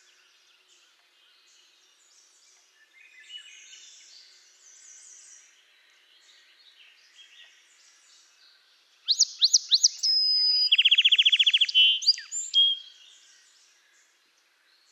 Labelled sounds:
Song Sparrow (Melospiza melodia)
- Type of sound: song